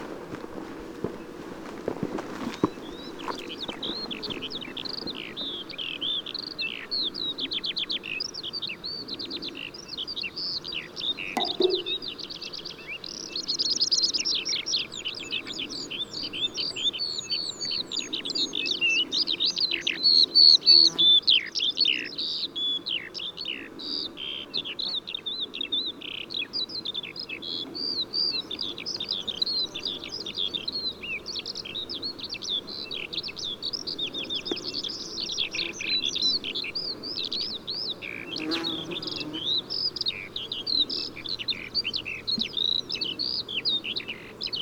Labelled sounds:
Eurasian Skylark (Alauda arvensis)
- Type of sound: song
- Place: Valdrôme, Drôme, Auvergne-Rhône-Alpes, France
- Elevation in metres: 1700
- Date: 2018-06-26 10:00